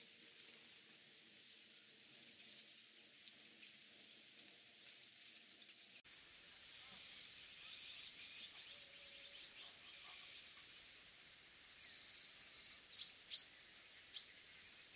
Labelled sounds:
Great Tit (Parus major)